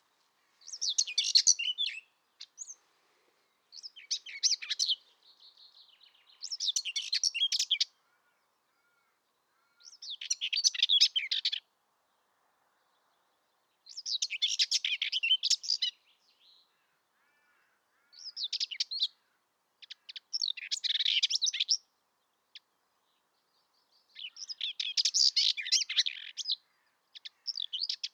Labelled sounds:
Common Whitethroat (Curruca communis)
- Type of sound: song
- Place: Villepreux, Yvelines, Île-de-France, France
- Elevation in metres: 80
- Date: 2020-04-07 07:00